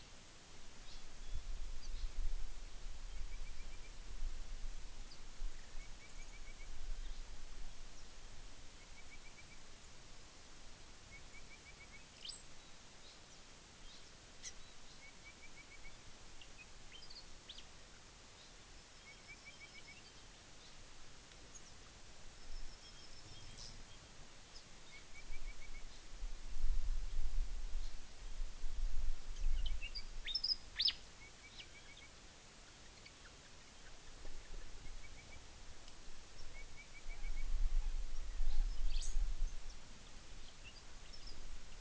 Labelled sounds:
Red-browed Pardalote (Pardalotus rubricatus)
- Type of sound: song
- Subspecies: rubricatus
- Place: Stud Creek #2, Sturt National Park (near Tibooburra), New South Wales, Australia
- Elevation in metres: 130
- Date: 2012-06-29 08:30
- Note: Recording taken from a static-sensor, identified from 'tagging' analysis only